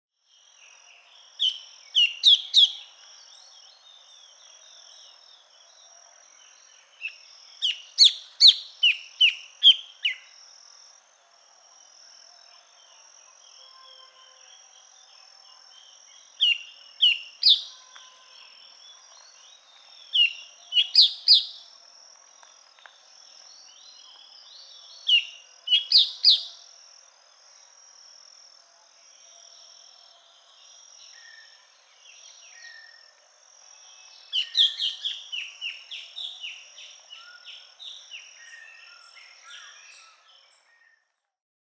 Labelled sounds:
Square-tailed Bulbul (Hypsipetes ganeesa)
- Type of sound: call
- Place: Deshadan Mountain Resort, Munnar, Idukki County, Kerala, India
- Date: 2017-04-14 18:00